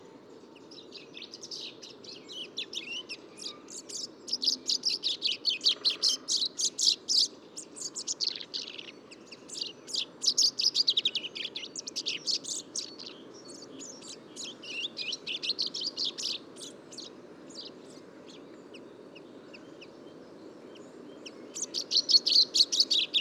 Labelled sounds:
Common Chaffinch (Fringilla coelebs)
- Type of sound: song
- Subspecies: coelebs
- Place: Leipzig, Volkshain Stünz, Germany
- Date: 2012-02-25 07:54